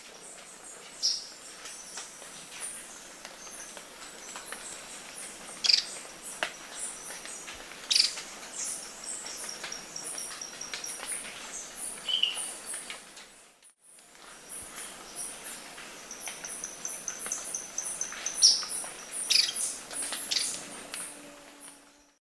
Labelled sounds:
Ornate Flycatcher (Myiotriccus ornatus)